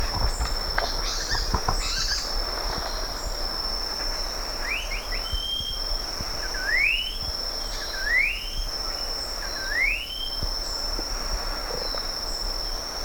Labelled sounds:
Flores Monarch (Symposiachrus sacerdotum)
- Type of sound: song
- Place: Puarlolo Telecom Station, near Bambor, Flores, Indonesia
- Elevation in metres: 880
- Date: 1997-08-11